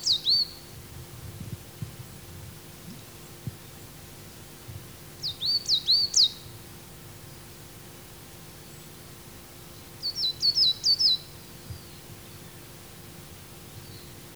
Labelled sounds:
Coal Tit (Periparus ater)
- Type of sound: song